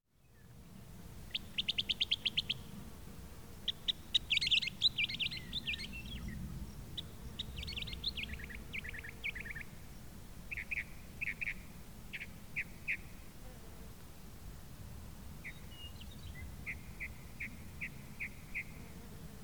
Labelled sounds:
Northern Mockingbird (Mimus polyglottos)
- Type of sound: song
- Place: Picture Canyon, Baca County, Colorado, United States
- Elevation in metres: 1300
- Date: 2016-06-09 16:39